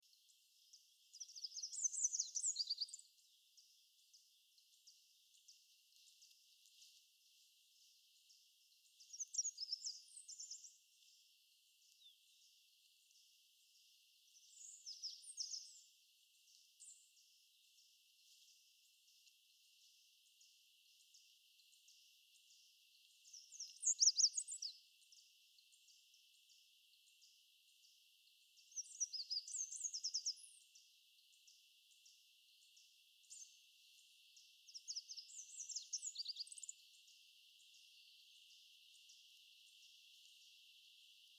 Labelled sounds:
Red Warbler (Cardellina rubra)
- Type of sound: call, song
- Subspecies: rubra
- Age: adult
- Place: Cañada de León, Santa Catarina Ixtepeji, Oaxaca, Mexico
- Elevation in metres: 2900
- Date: 2021-12-20 09:00